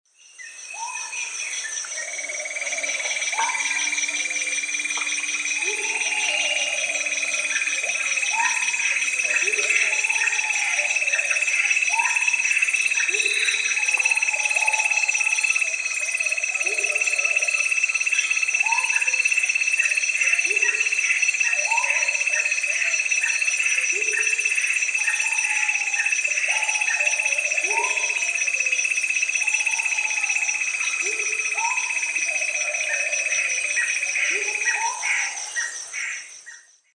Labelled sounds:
Chestnut-winged Hookbill (Ancistrops strigilatus)
- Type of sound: song
- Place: Loreto: between Iquitos and mouth of Río Napo, Peru
- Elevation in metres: 100